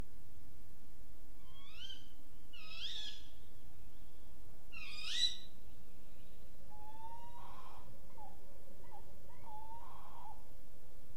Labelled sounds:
Tawny Owl (Strix aluco)
- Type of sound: call
- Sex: female, male
- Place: Great Britain (near York), York, England, United Kingdom
- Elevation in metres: 20
- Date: 2018-12-11 02:00
- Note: filtered to reduce rumble and hiss (it was very windy). no time editing habitat wooded pasture